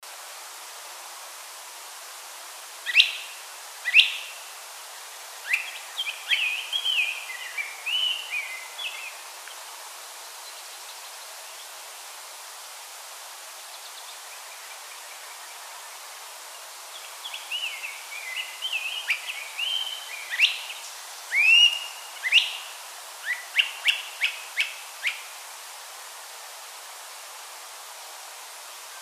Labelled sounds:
Great Crested Flycatcher (Myiarchus crinitus)
- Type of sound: song
- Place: Elsen's Hill, DuPage County, Illinois, United States
- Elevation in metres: 240
- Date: 2016-05-08 17:18